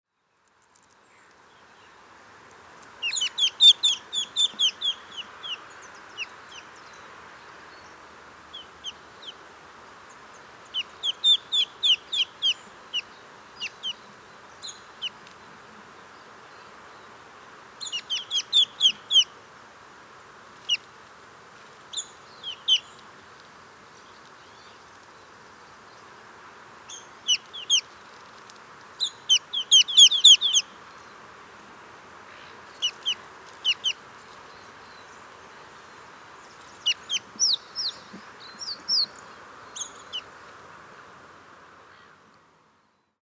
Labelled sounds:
Black-headed Honeyeater (Melithreptus affinis)
- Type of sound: call
- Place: Miandetta, Devonport City Council, Tasmania, Australia
- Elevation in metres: 0
- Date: 2019-08-14 9:00